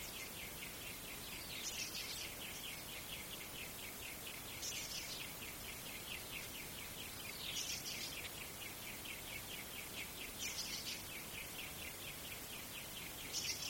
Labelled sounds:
Grey-breasted Spiderhunter (Arachnothera modesta)